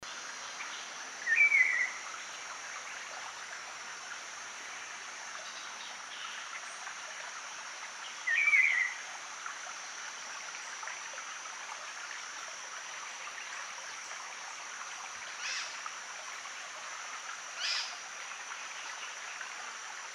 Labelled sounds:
Philippine Bulbul (Hypsipetes philippinus)
- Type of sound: song
- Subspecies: saturatior
- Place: Maragusan (San Mariano) (near Maragusan), Compostela Valley, Davao Region, Philippines
- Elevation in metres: 800
- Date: 2020-02-13 16:06